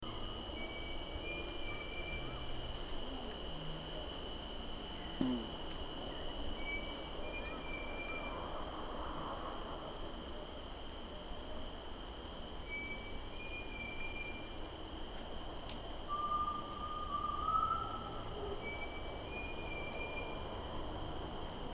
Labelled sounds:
Pavonine Cuckoo (Dromococcyx pavoninus)
- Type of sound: song
- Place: Mata Ulbra, Palmas, Tocantins, Brazil
- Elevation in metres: 240
- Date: 2014-08-02 18:23